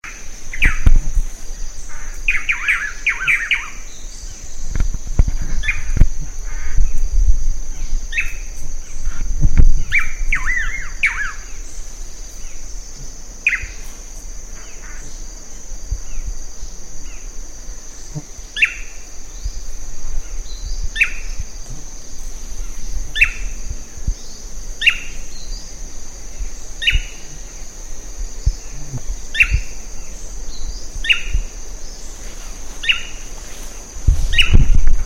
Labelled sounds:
Blue Manakin (Chiroxiphia caudata)
- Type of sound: song
- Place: Estação Ecológica Mata Preta, Abelardo Luz, Santa Catarina, Brazil
- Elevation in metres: 950
- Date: 2014-02-03 09:00